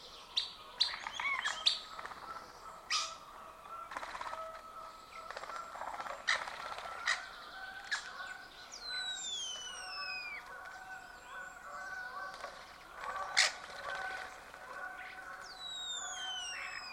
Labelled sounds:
Common Starling (Sturnus vulgaris)
- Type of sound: song